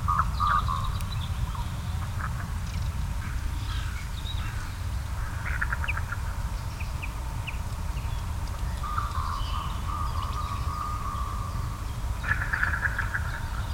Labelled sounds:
Common Merganser (Mergus merganser)
- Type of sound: song